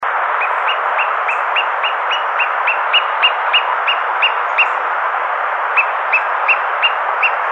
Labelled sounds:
Smoke-colored Pewee (Contopus fumigatus)
- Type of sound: call
- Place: Tariquia, El Cajón, Tarija, Bolivia
- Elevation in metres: 670
- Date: 2004-08-20 14:47